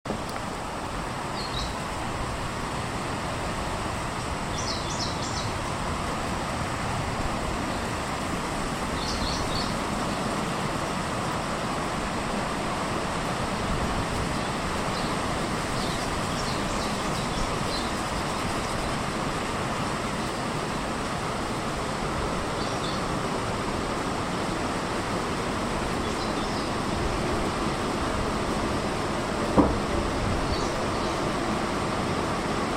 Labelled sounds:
Cardinal Myzomela (Myzomela cardinalis)
- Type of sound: call, song
- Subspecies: tenuis
- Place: Turtle Bay, Espiritu Santo, Vanuatu
- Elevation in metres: 0
- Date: 2010-03-11